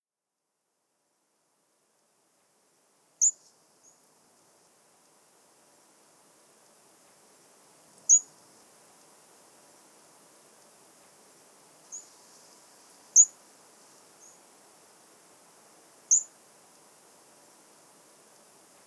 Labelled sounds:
Buffy Helmetcrest (Oxypogon stuebelii)
- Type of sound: call
- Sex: male
- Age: adult
- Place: Visitorcentre ''Brisas'', Nevado del Ruiz, Colombia
- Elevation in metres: 4100
- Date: 2022-07-08 09:23